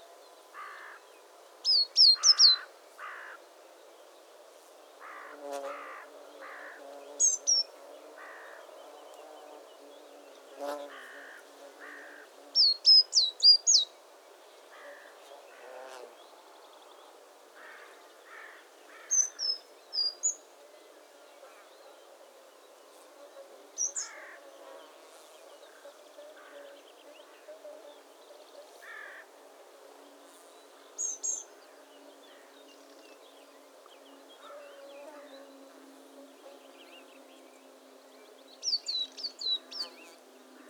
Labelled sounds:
Coal Tit (Periparus ater)